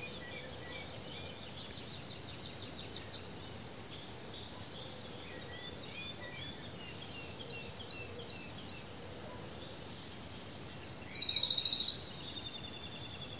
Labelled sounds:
Western Bonelli's Warbler (Phylloscopus bonelli)
- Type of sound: song